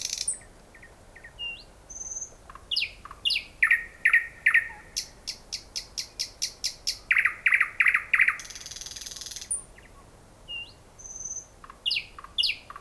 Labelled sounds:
Thrush Nightingale (Luscinia luscinia)
- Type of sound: song